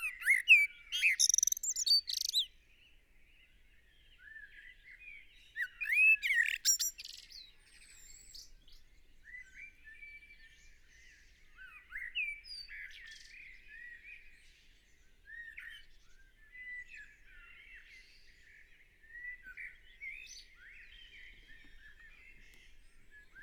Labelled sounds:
Common Blackbird (Turdus merula)
- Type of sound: song